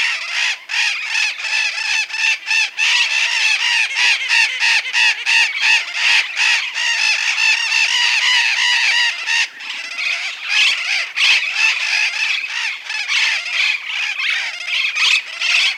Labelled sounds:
Slender-billed Parakeet (Enicognathus leptorhynchus)